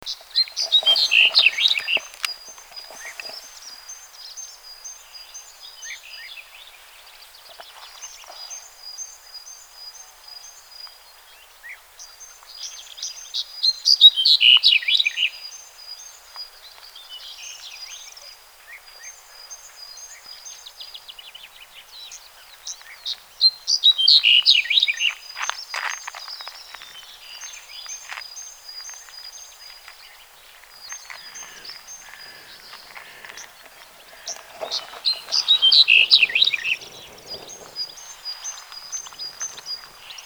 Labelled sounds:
Black-headed Bunting (Emberiza melanocephala)
- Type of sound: song
- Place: Lesbos, Greece
- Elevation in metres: 20
- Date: 2012-05-07 12:00
- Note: track E of Efthalou